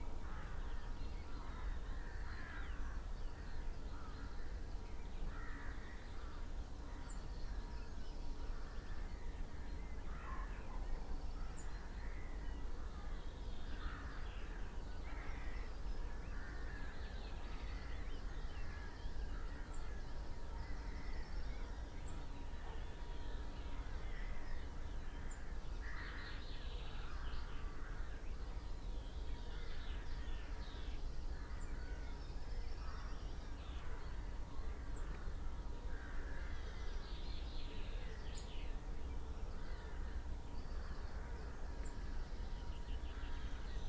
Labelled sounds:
Carrion Crow (Corvus corone)